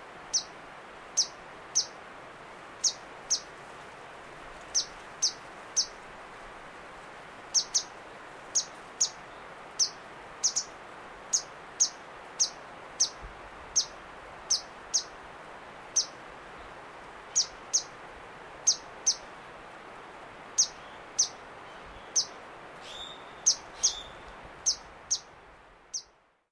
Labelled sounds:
Grey-headed Canary-flycatcher (Culicicapa ceylonensis)
- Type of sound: call